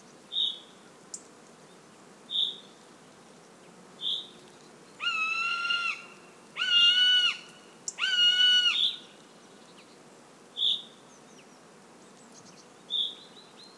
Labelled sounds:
Common Buzzard (Buteo buteo)
- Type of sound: begging call